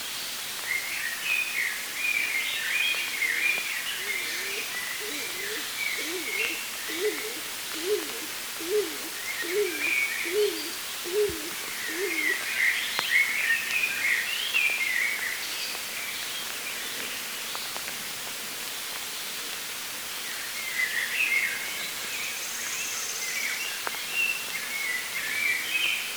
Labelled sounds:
Stock Dove (Columba oenas)
- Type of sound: song